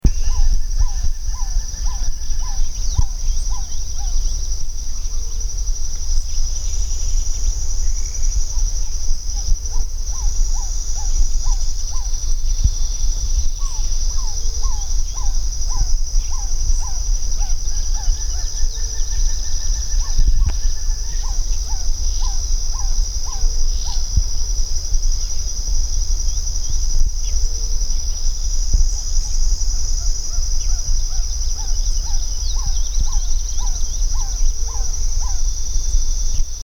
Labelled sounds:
Choco Trogon (Trogon comptus)
- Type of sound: song
- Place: Milpe, Pichincha, Ecuador
- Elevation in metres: 1100
- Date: 2003-03-27 7:00